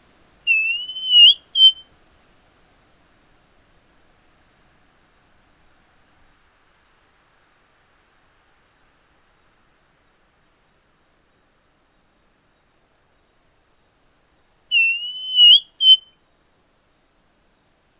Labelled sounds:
Northern Schiffornis (Schiffornis veraepacis)
- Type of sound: song